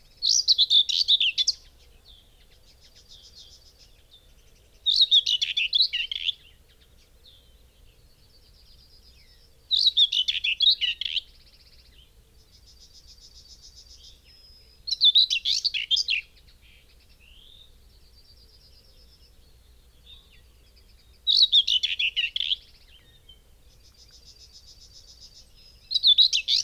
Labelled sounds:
Common Whitethroat (Curruca communis)